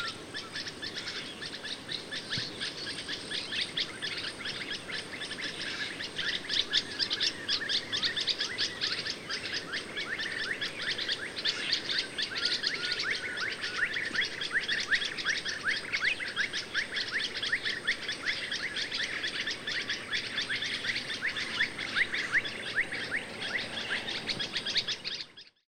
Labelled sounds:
Stone Partridge (Ptilopachus petrosus)
- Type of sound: call